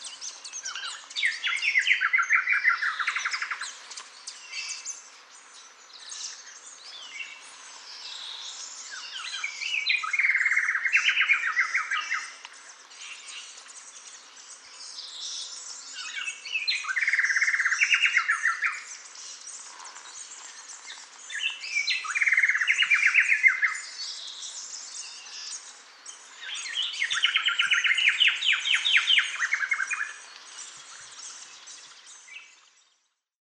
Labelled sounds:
Abyssinian Catbird (Sylvia galinieri)
- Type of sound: song